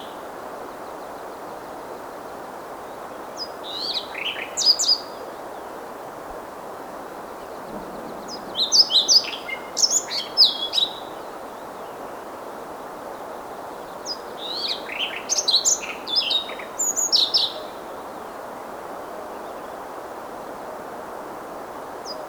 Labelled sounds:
Siberian Rubythroat (Calliope calliope)